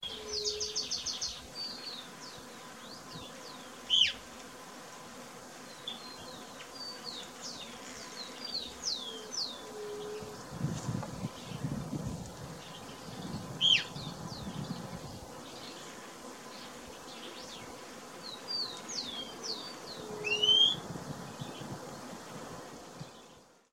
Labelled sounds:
Fuscous Flycatcher (Cnemotriccus fuscatus)
- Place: Rincón de los Ciervos, Departamento de Artigas, Uruguay
- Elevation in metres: 0
- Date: 2021-10-06 11:00